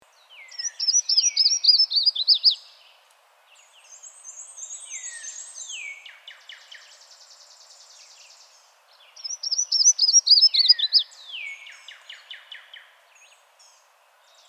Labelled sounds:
Yellow-throated Warbler (Setophaga dominica)
- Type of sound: song
- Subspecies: albilora
- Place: Redding Recreaction Area, Ozark NF, Franklin Co., Arkansas, United States
- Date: 2009-04-25 08:40